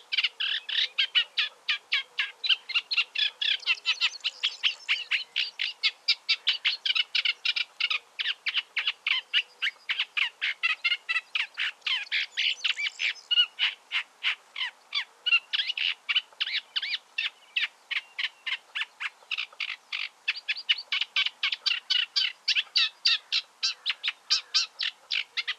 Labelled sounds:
Eurasian Reed Warbler (Acrocephalus scirpaceus)
- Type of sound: song